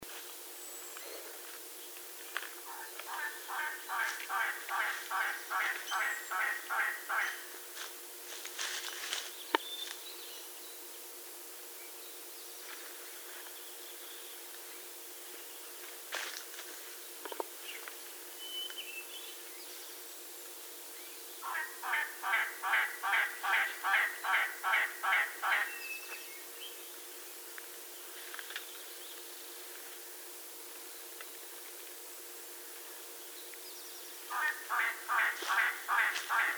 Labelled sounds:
Elegant Trogon (Trogon elegans)
- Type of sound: song
- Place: South Fork Cave Creek Canyon, Chiricahua Mountains, Cochise County, Arizona, United States
- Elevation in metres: 1700
- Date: 1990-07-03
- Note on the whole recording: Natural song from a male in semi-humid sycamore-oak-juniper-pine vegetation near creek